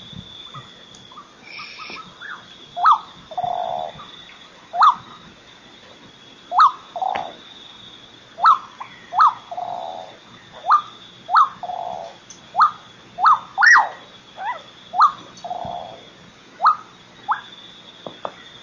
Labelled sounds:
Pauraque (Nyctidromus albicollis)
- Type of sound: calls? song?